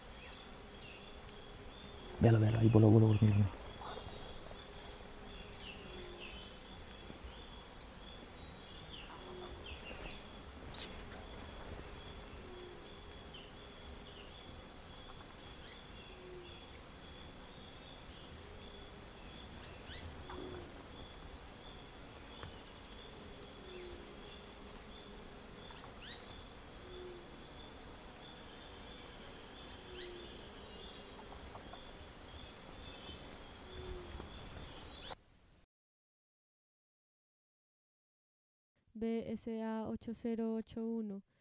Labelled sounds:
White-naped Brushfinch (Atlapetes albinucha)